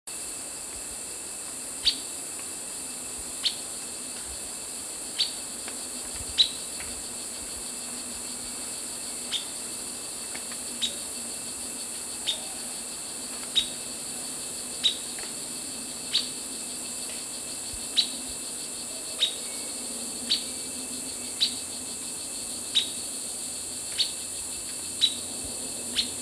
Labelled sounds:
Ochre-bellied Flycatcher (Mionectes oleagineus)
- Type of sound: call, song
- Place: La Selva, Sarapiqui, Heredia, Costa Rica
- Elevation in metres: 100
- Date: 1998-03-05 11:11
- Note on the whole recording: Part of a much longer vocalization bout